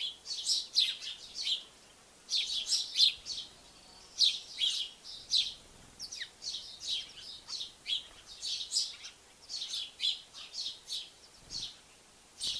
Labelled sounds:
House Sparrow (Passer domesticus)